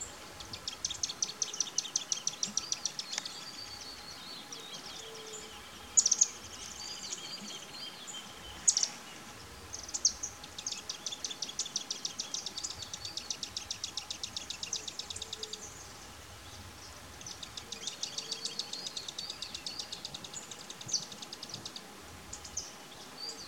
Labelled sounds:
White-crested Tyrannulet (Serpophaga subcristata)
- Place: Rincón de los Ciervos, Departamento de Artigas, Uruguay
- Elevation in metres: 60
- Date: 2021-08-06 16:00